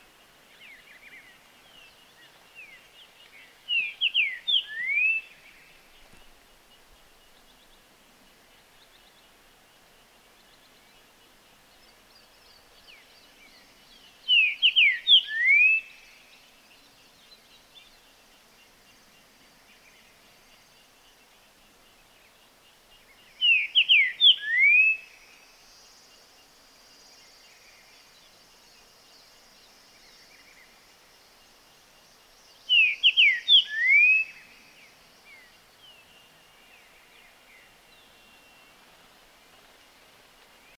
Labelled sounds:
Green-winged Saltator (Saltator similis)
- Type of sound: song